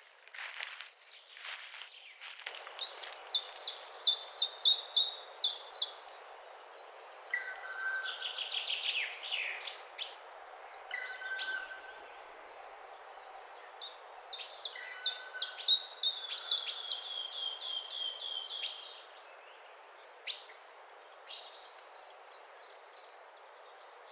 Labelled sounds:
Common Chiffchaff (Phylloscopus collybita)
- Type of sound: song